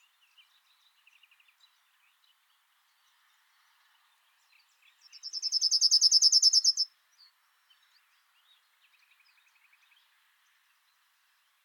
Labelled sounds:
Yellowhammer (Emberiza citrinella)
- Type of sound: song